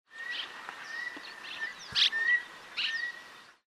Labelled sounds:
Greater Striped Swallow (Cecropis cucullata)
- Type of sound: call
- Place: Spioenkop Dam area, Kwazulu-Natal, South Africa
- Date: 2014-10-27 14:00